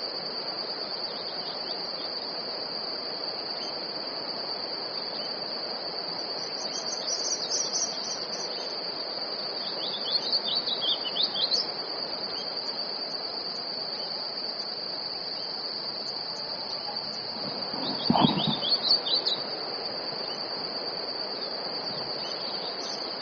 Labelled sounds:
Brown-capped Vireo (Vireo leucophrys)
- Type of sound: song